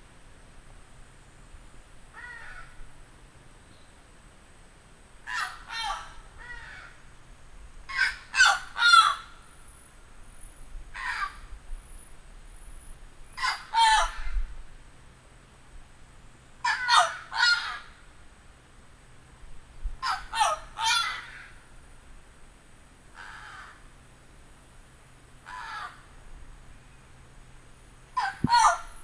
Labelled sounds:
Red-throated Caracara (Ibycter americanus)
- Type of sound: song